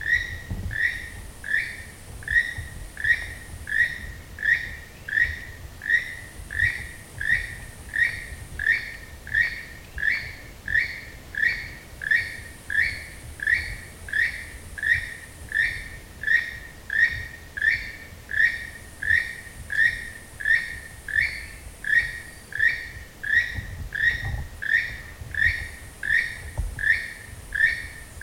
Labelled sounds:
Keel-billed Toucan (Ramphastos sulfuratus)
- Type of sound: song